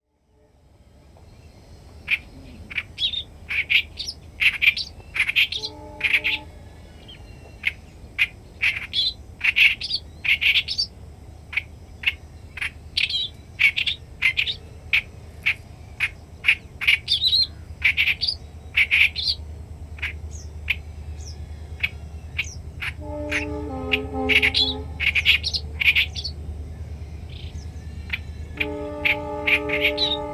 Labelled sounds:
Clamorous Reed Warbler (Acrocephalus stentoreus)
- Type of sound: call
- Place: Hanchinal, Bijapur, Karnataka, India
- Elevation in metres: 550
- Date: 2019-12-27 08:30